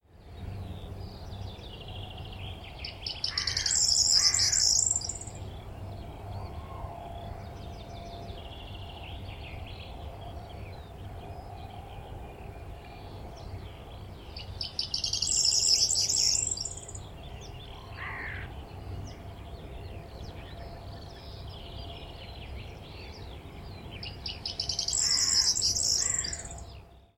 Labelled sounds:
Corn Bunting (Emberiza calandra)
- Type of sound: song
- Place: Berlin, Berlin, Germany
- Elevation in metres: 70
- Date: 2015-05-29 00:00